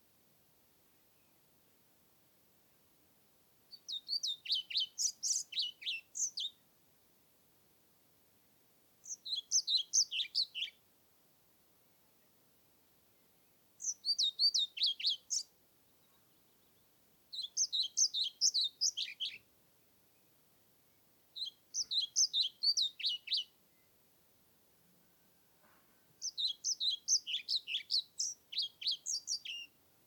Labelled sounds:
European Pied Flycatcher (Ficedula hypoleuca)
- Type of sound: song